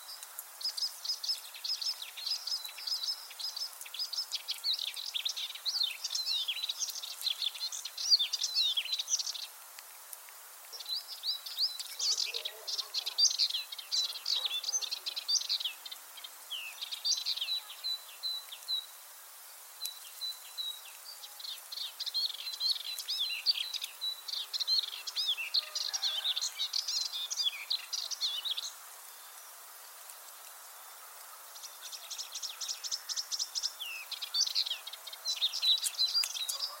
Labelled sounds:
Melodious Warbler (Hippolais polyglotta)
- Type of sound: song